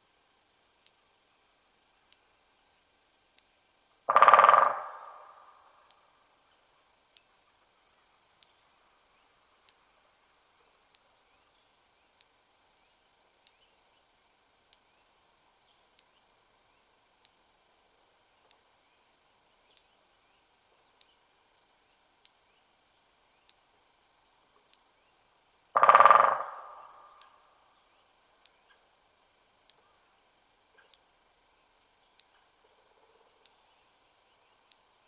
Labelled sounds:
Great Spotted Woodpecker (Dendrocopos major)